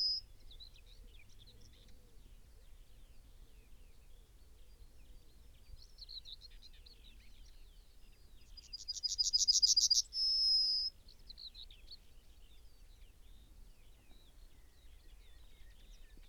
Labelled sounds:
Yellowhammer (Emberiza citrinella)
- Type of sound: song